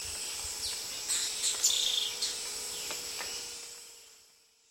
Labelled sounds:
Golden-headed Manakin (Ceratopipra erythrocephala)
- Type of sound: song
- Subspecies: erythrocephala
- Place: Reserve Naturelle Regionale Tresor, Roura, French Guiana
- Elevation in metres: 240
- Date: 2017-08-29 12:30